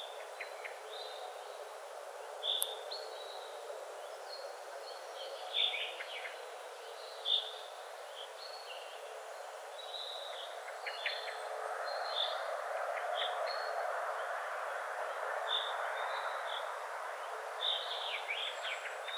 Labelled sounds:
Common Chaffinch (Fringilla coelebs)